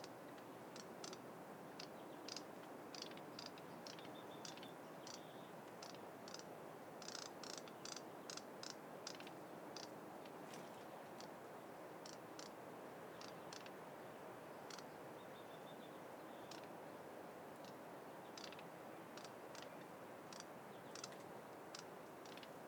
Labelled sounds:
Wrentit (Chamaea fasciata)
- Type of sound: song
- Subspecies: rufula
- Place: Arcata, Humboldt County, California, United States
- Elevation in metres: 0
- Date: 2015-07-09 11:46